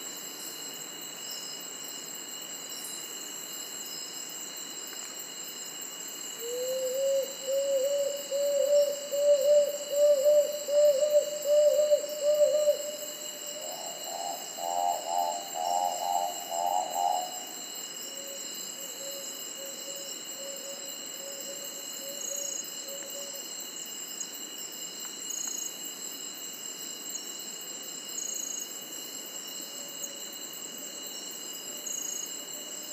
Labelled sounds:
Marbled Frogmouth (Podargus ocellatus)
- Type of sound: song
- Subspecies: marmoratus
- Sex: female, male
- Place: Cook's Hut Camping Area, Iron Range National Park, Queensland, Australia
- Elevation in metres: 40
- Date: 2018-08-28 22:30
- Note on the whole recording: 'Kooloo' song. At least three birds calling here, with the female apparently making the hoarse call